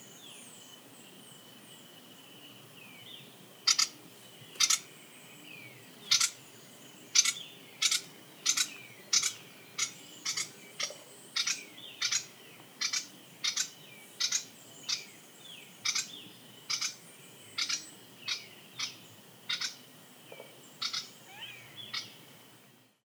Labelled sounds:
Sepia-brown Wren (Cinnycerthia olivascens)